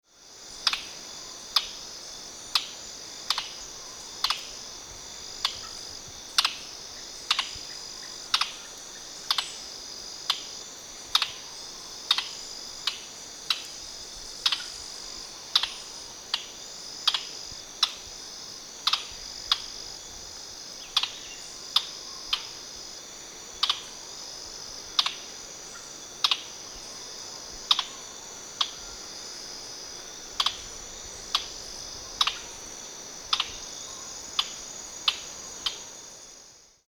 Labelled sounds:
Ruddy Foliage-gleaner (Clibanornis rubiginosus)
- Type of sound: call
- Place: Mont Itoupé, French Guiana
- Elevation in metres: 650
- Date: 2010-10-04